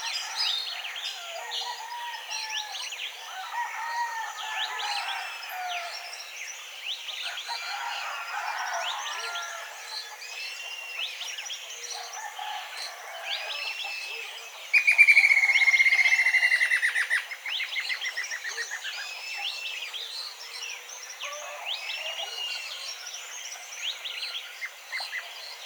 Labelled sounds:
Straight-billed Woodcreeper (Dendroplex picus)
- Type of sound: song